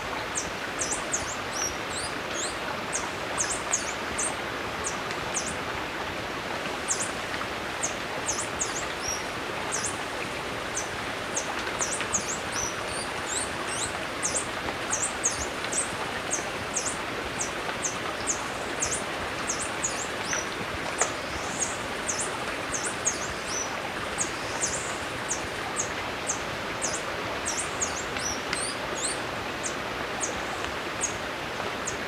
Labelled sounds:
White-tipped Sicklebill (Eutoxeres aquila)
- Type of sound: song